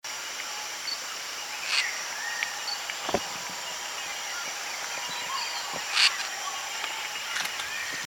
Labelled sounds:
Black-crowned Tityra (Tityra inquisitor)
- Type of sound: call
- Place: Cristalino Jungle Lodge, Torre 1, Alta Floresta, State of Mato Grosso, Brazil
- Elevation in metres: 260
- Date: 2018-10-12 08:00